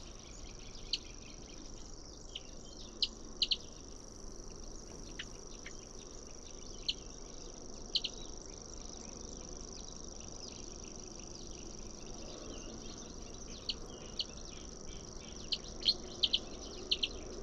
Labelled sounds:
Marsh Warbler (Acrocephalus palustris)